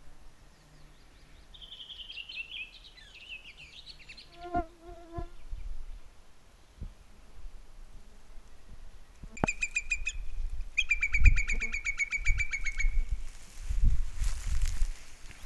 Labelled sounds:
Eurasian Whimbrel (Numenius phaeopus)